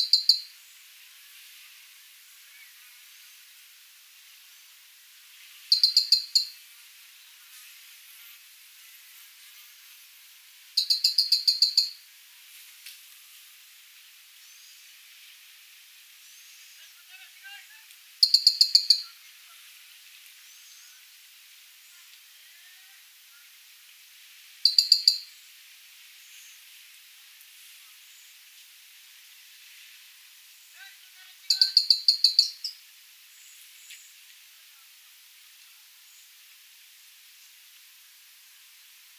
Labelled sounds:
Subdesert Brush Warbler (Nesillas lantzii)
- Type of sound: call